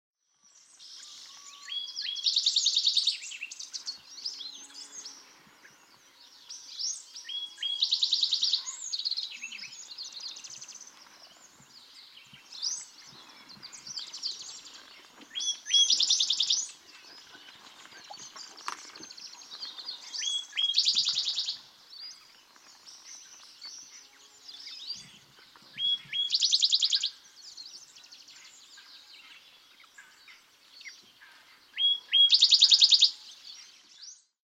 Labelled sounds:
Cinnamon Bracken Warbler (Bradypterus cinnamomeus)
- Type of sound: song
- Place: Harenna Forest, Ethiopia
- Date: 2015-12-10 9:00